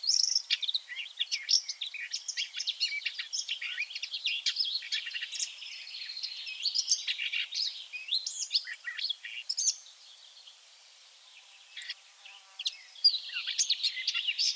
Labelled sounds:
Marsh Warbler (Acrocephalus palustris)